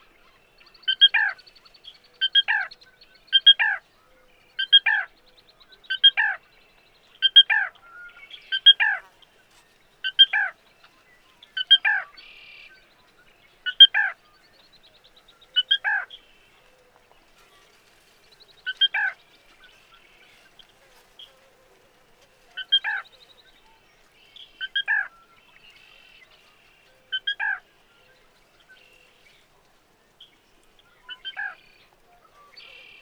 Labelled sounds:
Black Rail (Laterallus jamaicensis)
- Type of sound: song